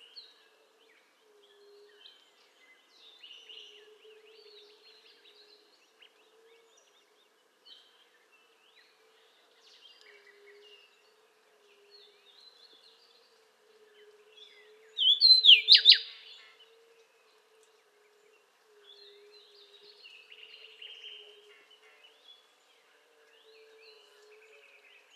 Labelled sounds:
Happy Wren (Pheugopedius felix)
- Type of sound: song